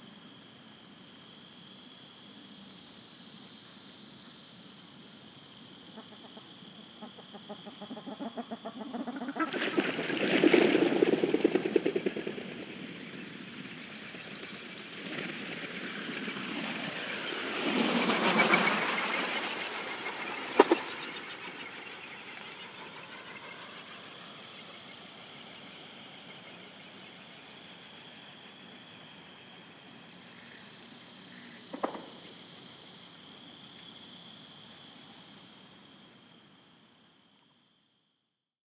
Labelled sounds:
Maned Duck (Chenonetta jubata)
- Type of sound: call